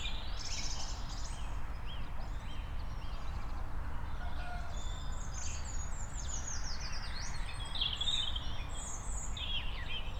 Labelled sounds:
Eurasian Treecreeper (Certhia familiaris)
- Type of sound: song